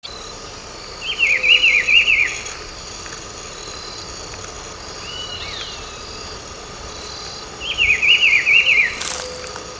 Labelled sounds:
Rufous-browed Peppershrike (Cyclarhis gujanensis)
- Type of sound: song
- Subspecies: ochrocephala
- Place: Capanema, Capanema, Parana, Brazil
- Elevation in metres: 240
- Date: 2016-09-10 10:00